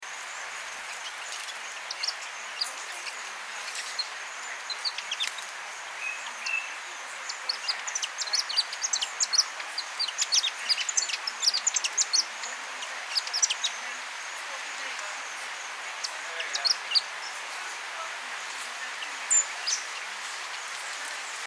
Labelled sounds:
Bronzy Sunbird (Nectarinia kilimensis)
- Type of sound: song
- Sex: male
- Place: Malawi - Luwawa Forest Lodge area, Mzimba, Northern Region, Malawi
- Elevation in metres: 1600
- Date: 2015-11-28 18:02